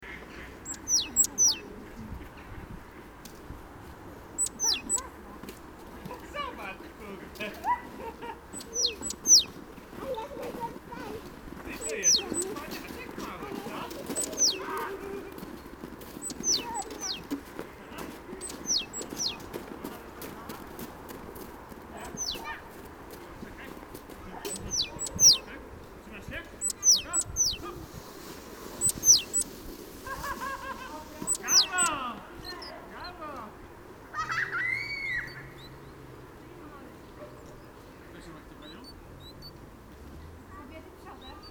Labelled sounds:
Great Tit (Parus major)
- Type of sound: song
- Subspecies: major
- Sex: male
- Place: Warszawa (near Warsaw), Warszawa, Masovian Voivodeship, Poland
- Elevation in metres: 90
- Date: 2013-02-16 13:00
- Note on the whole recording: Some kind hostile song (here on "rusian type" Great Tit flying by) common in Warsaw on the begging close to nesting box, and typically changing to "half tone"/subsong to full tone song higher on the tree. In the background family of Homo sapiens playing in the snow